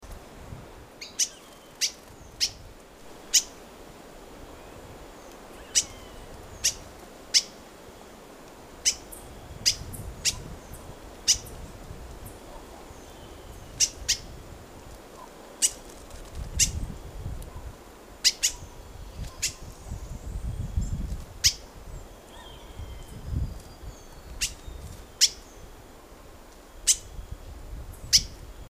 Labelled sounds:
Grey-throated Warbling Finch (Microspingus cabanisi)
- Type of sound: call
- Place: Serra de Geral, Brazil
- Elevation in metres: 2